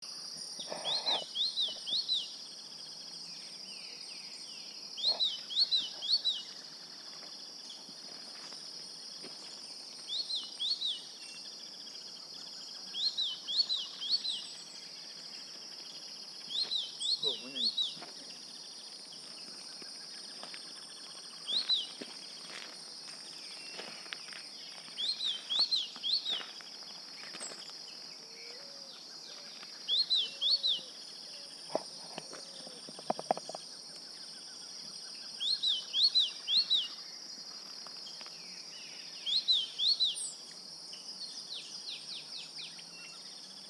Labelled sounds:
Masked Gnatcatcher (Polioptila dumicola)
- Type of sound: song
- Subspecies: berlepschi
- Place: Água Clara, Mato Grosso do Sul, Brazil
- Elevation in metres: 320
- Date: 2013-11-08 06:30